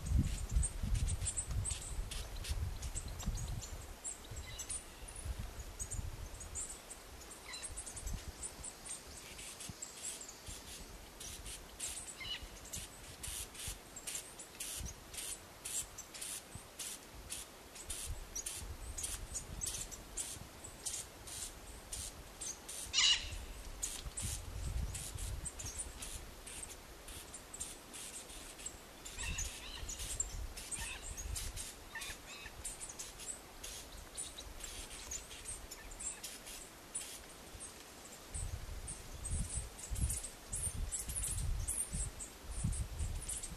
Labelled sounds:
Black-headed Hemispingus (Pseudospingus verticalis)